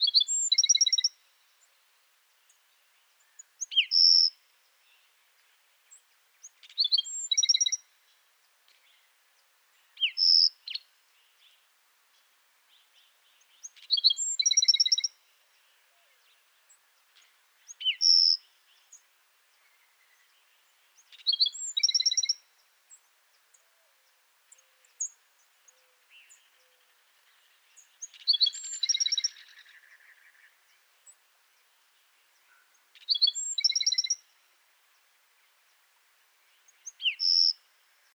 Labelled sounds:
Black-throated Sparrow (Amphispiza bilineata)
- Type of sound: song